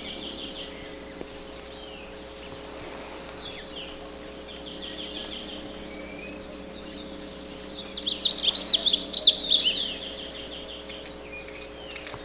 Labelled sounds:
Goldman's Warbler (Setophaga goldmani)
- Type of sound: song